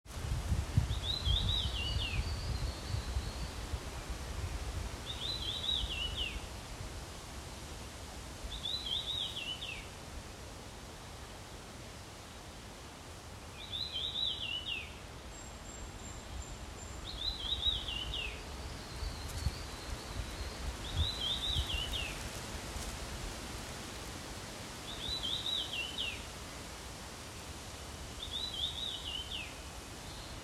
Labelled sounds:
Red-tailed Minla (Minla ignotincta)
- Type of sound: song
- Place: Laifengshan National Forest Park, Tengchong, Yunnan, China
- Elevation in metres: 1800
- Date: 2022-05-22 16:54